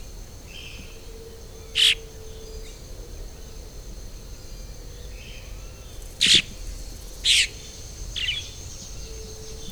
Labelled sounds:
Grey-breasted Martin (Progne chalybea)
- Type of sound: call
- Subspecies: macrorhamphus
- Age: adult
- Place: Canal do Camboatá, Niterói, Rio de Janeiro, Brazil
- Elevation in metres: 0
- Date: 2020-11-24 07:00